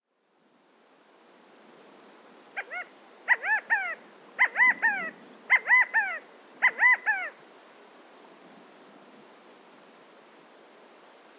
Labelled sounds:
California Quail (Callipepla californica)
- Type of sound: alarm call, call, song
- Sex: male, uncertain
- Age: adult, juvenile
- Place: Irish Hills Natural Reserve (near San Luis Obispo), San Luis Obispo County, California, United States
- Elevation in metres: 110
- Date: 2020-06-08 17:14
- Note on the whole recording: Flock of California Quail making various calls and alarm calls, and male singing. Chaparral, canyon, dry creek bed. (iXY Röde cardioid stereo mic, iphone 5s, Röde Rec app